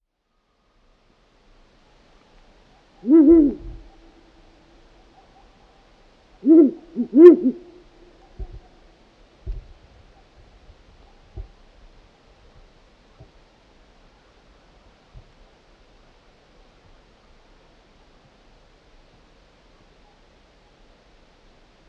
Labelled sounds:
Ural Owl (Strix uralensis)
- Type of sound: song
- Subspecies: liturata
- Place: Koitjärve, Kuusalu Parish, Harju maakond, Estonia
- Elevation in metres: 90
- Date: 2021-04-13 22:00